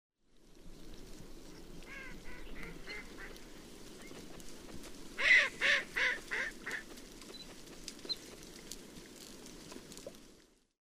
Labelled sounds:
Meller's Duck (Anas melleri)
- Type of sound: call
- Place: Bemanevika, Mahajanga, Madagascar
- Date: 2012-10-06 08:00
- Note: Female call